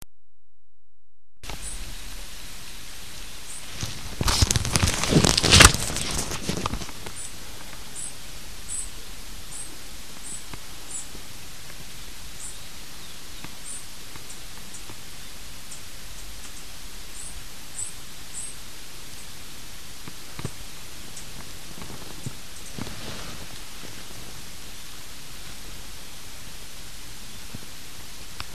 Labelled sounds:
Yellow-breasted Brushfinch (Atlapetes latinuchus)
- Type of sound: call
- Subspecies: yariguierum
- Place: Colombia Lepipuerto, Serrania de los Yariguies, Colombia
- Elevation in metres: 2900